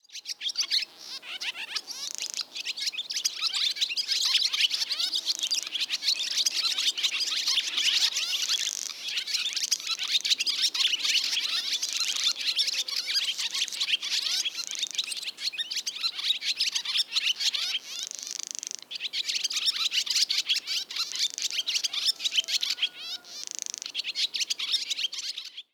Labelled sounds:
Barn Swallow (Hirundo rustica)
- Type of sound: call, song
- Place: Gmina Narewka (near Siemianówka), Powiat hajnowski, Podlaskie, Poland
- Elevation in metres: 150
- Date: 2021-07-19 05:08
- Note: Birds sitting on a wire. Small farming settlement at the edge of Białowieża forest, ME 66, Tascam Dr-100 MK III